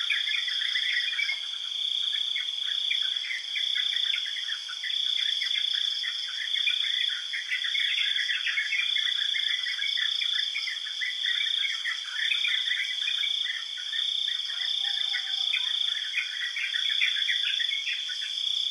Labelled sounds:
Yellow-vented Bulbul (Pycnonotus goiavier)